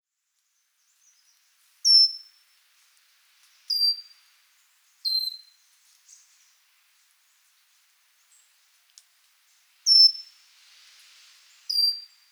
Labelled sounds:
Pygmy Cupwing (Pnoepyga pusilla)
- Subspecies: pusilla
- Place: Doi Inthanon National Park, Summit, Thailand
- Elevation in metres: 2500
- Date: 2021-12-28 08:00